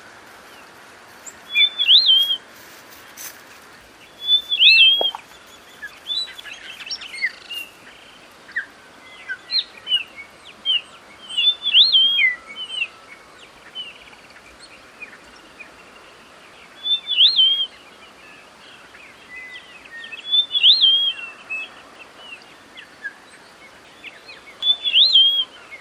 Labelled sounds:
Grey Monjita (Nengetus cinereus)
- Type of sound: song
- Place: Setor Samambaia, mata seca, perto da UFG-Agronomia, Goiânia-Goiás, Brazil
- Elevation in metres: 750
- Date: 2019-09-15 6:07